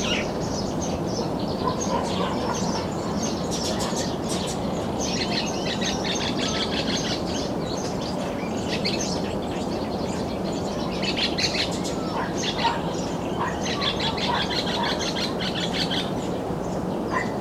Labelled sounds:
Daurian Starling (Agropsar sturninus)